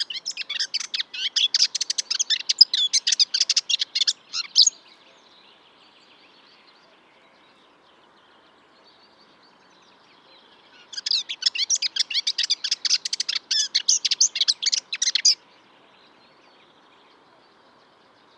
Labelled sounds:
Eastern Subalpine Warbler (Curruca cantillans)
- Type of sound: song